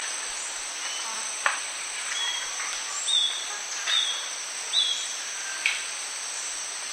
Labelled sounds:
Grey-crowned Flatbill (Tolmomyias poliocephalus)
- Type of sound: song
- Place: Montsinéry, sentier du bagne des Annamites, French Guiana
- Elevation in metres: 20
- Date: 2018-09-16 16:00